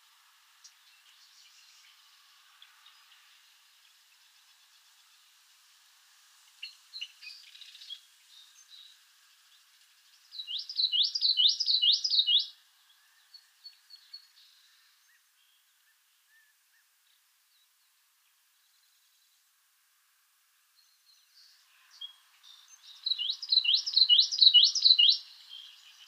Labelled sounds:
Common Yellowthroat (Geothlypis trichas)
- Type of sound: song